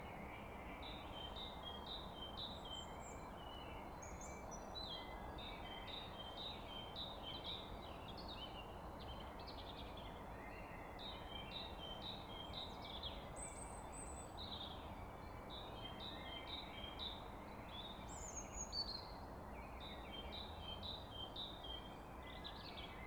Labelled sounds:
Great Tit (Parus major)
- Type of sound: song
- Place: Rosny-sous-Bois, Seine-Saint-Denis, Île-de-France, France
- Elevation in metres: 80
- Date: 2018-03-14 06:00
- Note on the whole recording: Urban setting at dawn